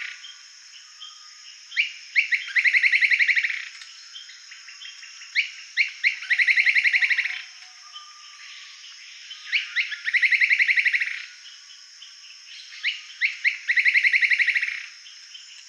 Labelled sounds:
Brown-rumped Foliage-gleaner (Automolus melanopezus)